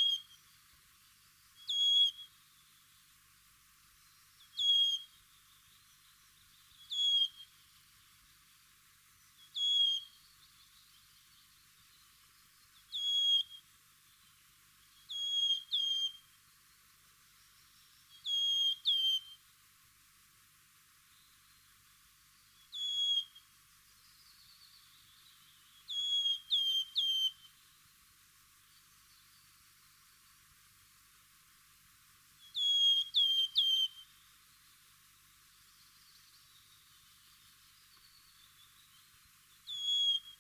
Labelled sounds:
Wood Warbler (Phylloscopus sibilatrix)